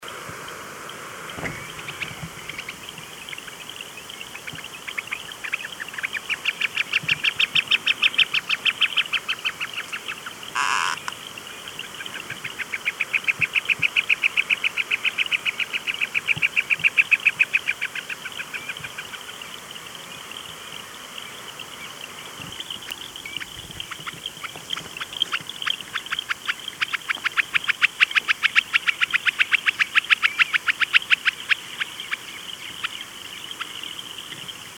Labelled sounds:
Jameson's Snipe (Gallinago jamesoni)
- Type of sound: call, flight call
- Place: Morona-Santiago: Páramo de Matanga, Ecuador
- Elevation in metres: 3300
- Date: 1992-11-14 18:35